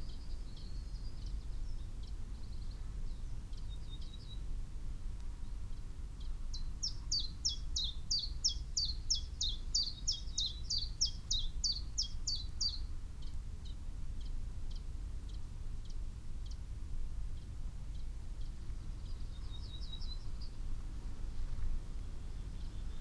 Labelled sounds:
Common Chiffchaff (Phylloscopus collybita)
- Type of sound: song